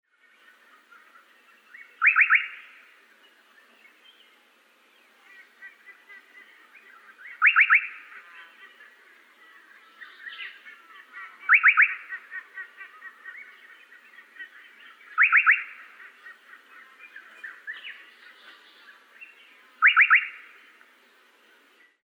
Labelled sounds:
Fülleborn's Boubou (Laniarius fuelleborni)
- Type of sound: call
- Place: Luwalo-area, Ndundulu forest, Udzungwa Mts., Tanzania
- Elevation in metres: 2100
- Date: 2011-10-30 08:11